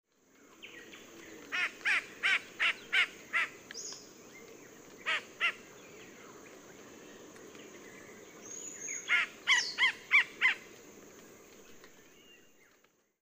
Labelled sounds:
Mao (Gymnomyza samoensis)
- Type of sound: alarm call
- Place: Upolu, Lake Lanoto'o, Western Samoa
- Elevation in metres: 650
- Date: 2012-07-06 08:04